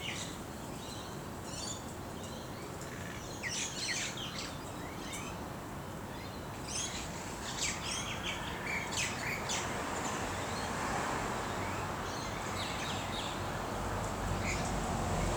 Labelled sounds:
Common Myna (Acridotheres tristis)